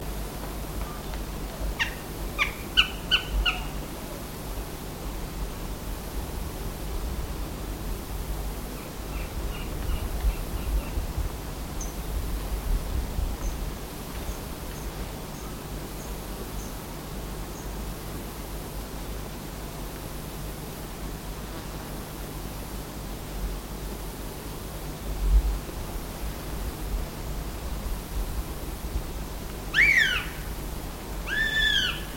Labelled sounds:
Sichuan Jay (Perisoreus internigrans)
- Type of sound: call
- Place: Jiuzhaigou, above Long Lake, China
- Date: 1999-05-27
- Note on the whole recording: Previously published on AVoCet as AV5405. Certainty: 100%. ID determined by: not specifically indicated; recordist normally sees birds recorded and indicates if any question; matches XC 23365. GPS: xeno-canto. Habitat: in spruce forest